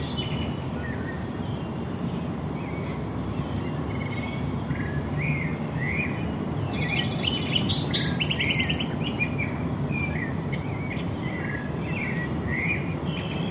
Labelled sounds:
Song Sparrow (Melospiza melodia)
- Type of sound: song